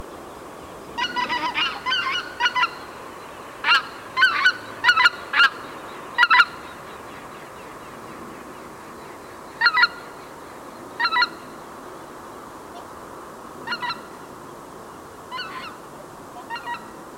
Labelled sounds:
Greater White-fronted Goose (Anser albifrons)
- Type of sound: flight call
- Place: Maarn, Utrechtse Heuvelrug, Utrecht, Netherlands
- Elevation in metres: 10
- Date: 2018-01-26 20:00